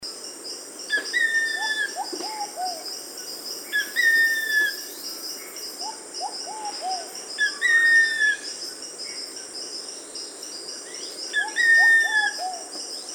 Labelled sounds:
Cinnamon Attila (Attila cinnamomeus)
- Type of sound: call
- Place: Cristalino Jungle Lodge, MT, Brazil
- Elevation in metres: 260
- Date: 2003-11-29 14:54
- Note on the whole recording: Forest edge by lodge